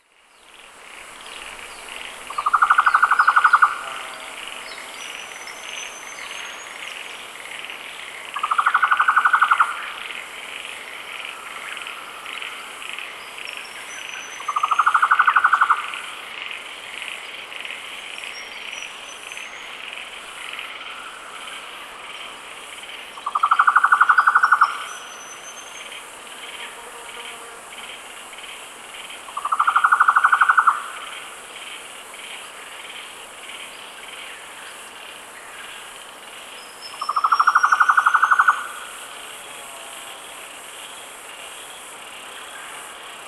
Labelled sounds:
Yellow-throated Honeyeater (Nesoptilotis flavicollis)
- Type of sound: call
- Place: Bay of Fires Conservation Area, Tasmania, Australia
- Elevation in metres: 50
- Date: 2014-11-18 07:00